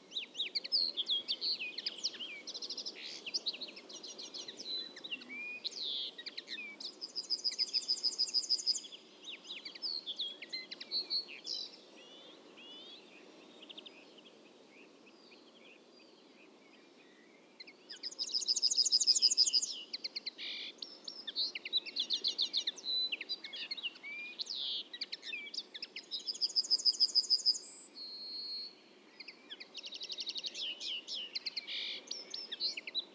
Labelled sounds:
Common Linnet (Linaria cannabina)
- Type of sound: song